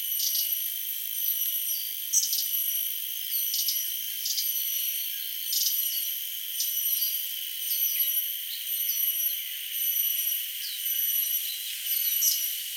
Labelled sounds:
Taiga Flycatcher (Ficedula albicilla)
- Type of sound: call
- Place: West Coast Park, Singapore
- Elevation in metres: 10
- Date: 2020-02-22 12:07
- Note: Response to XC239802. All uploads of Taiga Flycatcher by me from West Coast Park on the same day are from the same individual